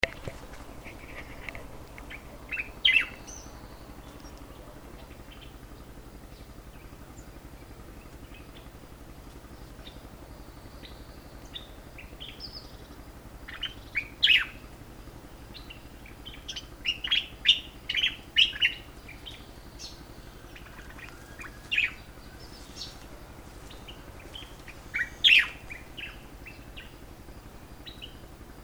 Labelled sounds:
Common Bulbul (Pycnonotus barbatus)
- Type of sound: call, song
- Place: Marigha, Asni, Marrakech, Morocco
- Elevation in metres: 950
- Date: 2016-09-27 08:00
- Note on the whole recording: Two pairs moving about in a canebrake